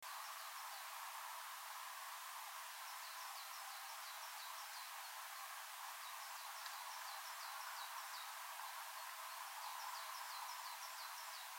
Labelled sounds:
Coal Tit (Periparus ater)
- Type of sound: call
- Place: Bobingen / Schwettinger -in Bayern, Germany
- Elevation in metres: 516
- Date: 2018-09-06